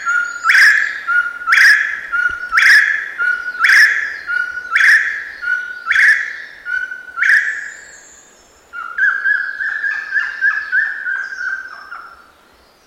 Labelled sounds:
Crimson-headed Partridge (Haematortyx sanguiniceps)
- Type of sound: song
- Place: Mount Kinabalu, Bukit Ular trail, Sabah, Borneo, Malaysia
- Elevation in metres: 1900
- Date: 2013-08-16 08:30